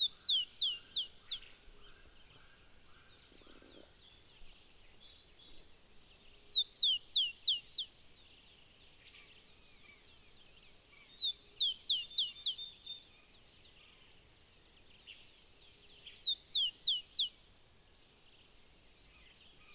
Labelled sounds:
Rufous-collared Sparrow (Zonotrichia capensis)
- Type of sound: song